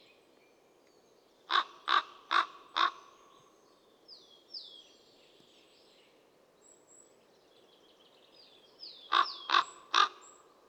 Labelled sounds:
Northern Raven (Corvus corax)
- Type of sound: call
- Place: Bellefontaine, Jura, Bourgogne-Franche-Comté, France
- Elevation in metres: 1300
- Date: 2021-04-19 06:30